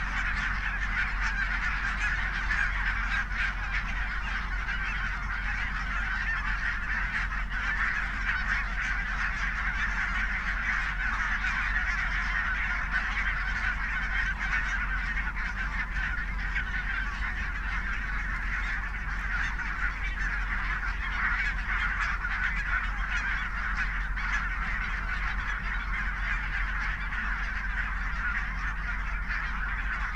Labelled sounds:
Barnacle Goose (Branta leucopsis)